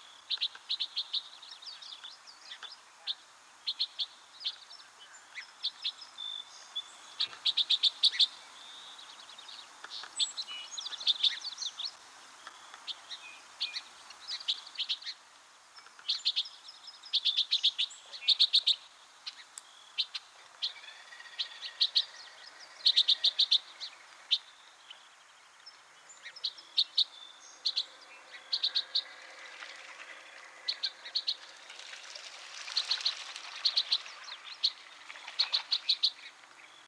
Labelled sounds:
Bewick's Wren (Thryomanes bewickii)